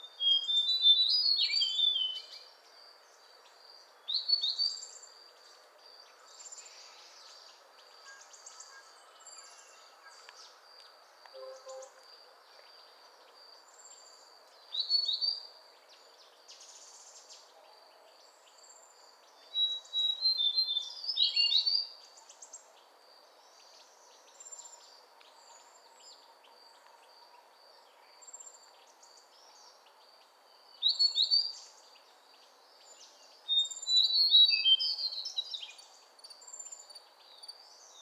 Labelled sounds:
Lesser Shortwing (Brachypteryx leucophris)
- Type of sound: song